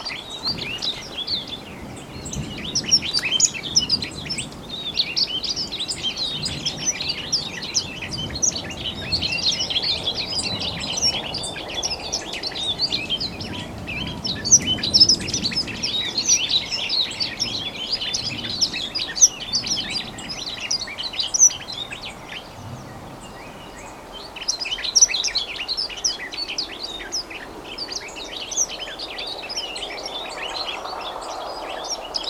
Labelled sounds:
Rustic Bunting (Emberiza rustica)
- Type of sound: song